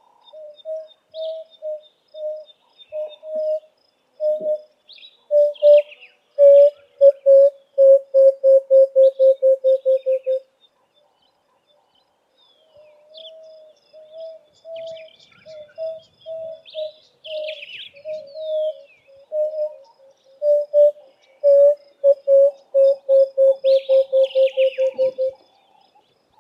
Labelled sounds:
Emerald-spotted Wood Dove (Turtur chalcospilos)
- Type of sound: call